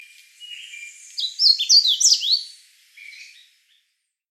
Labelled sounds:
Ecuadorian Seedeater (Amaurospiza aequatorialis)
- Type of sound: song
- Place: Mindo, Pichincha, Ecuador
- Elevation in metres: 1200
- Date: 2015-04-11 09:30
- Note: same ind. as XC235235